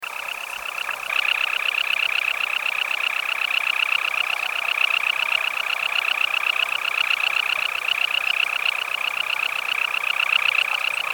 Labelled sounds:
Semipalmated Sandpiper (Calidris pusilla)
- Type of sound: flight call
- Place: Safety Sound, Nome Census Area, Alaska, United States
- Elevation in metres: 0
- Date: 2015-05-31 21:07